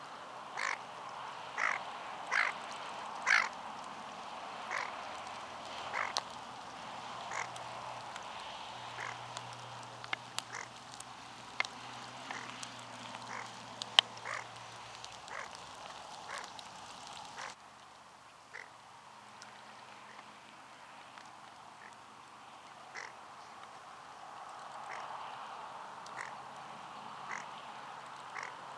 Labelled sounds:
Barrow's Goldeneye (Bucephala islandica)
- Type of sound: alarm call, call
- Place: Northeastern Region, Iceland
- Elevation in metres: 280
- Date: 2018-07-31 06:00